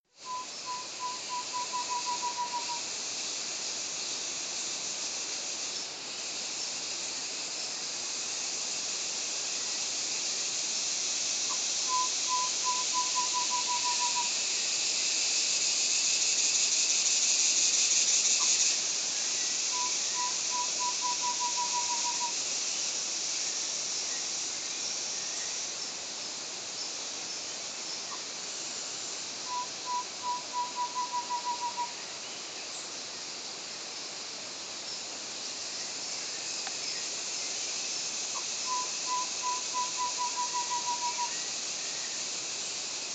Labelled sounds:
Rufous-and-white Wren (Thryophilus rufalbus)
- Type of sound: song
- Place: Santa María, Boyacá, Colombia
- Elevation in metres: 750
- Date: 2016-04-25 07:00